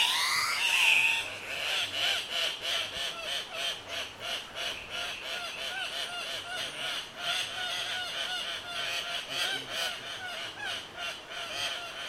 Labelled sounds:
Andean Cock-of-the-rock (Rupicola peruvianus)
- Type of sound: call